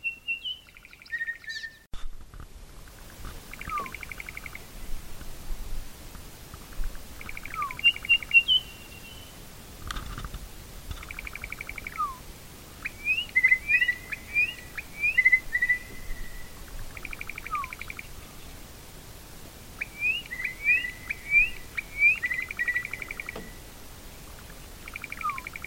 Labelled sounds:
Bokmakierie (Telophorus zeylonus)
- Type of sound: song